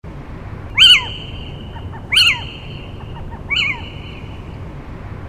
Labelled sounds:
Little Owl (Athene noctua)
- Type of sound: alarm call
- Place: Palazzolo sull'Oglio, Provincia di Brescia, Lombardia, Italy
- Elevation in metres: 180
- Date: 2016-02-16 19:41